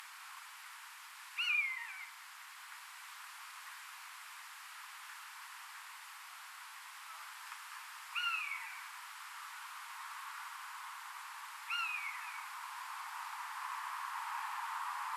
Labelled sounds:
Eurasian Jay (Garrulus glandarius)
- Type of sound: call
- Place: Neuburg-Schrobenhausen (near Neuburg), Oberbayern, Bayern, Germany
- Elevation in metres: 380
- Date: 2015-03-24 08:00
- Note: "buzzard call" -- by the rim of mixed forest in an 'snag-tree area'-- sound was trapped! ..."Vielen Dank an Maximilian R.!! -der meinen recorder Vorort Brachte"